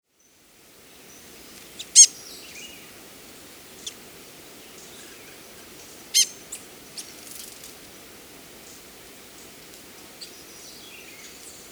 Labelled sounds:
Rufous-headed Tanager (Hemithraupis ruficapilla)
- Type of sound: call
- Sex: male
- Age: adult
- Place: Tinguá, Nova Iguaçu, Rio de Janeiro, Brazil
- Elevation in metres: 350
- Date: 2020-08-11 07:51
- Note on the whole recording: Forrageando em bando misto. Vento intenso